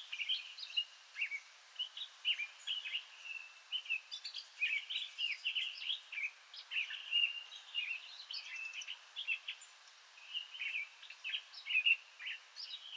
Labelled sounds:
Townsend's Solitaire (Myadestes townsendi)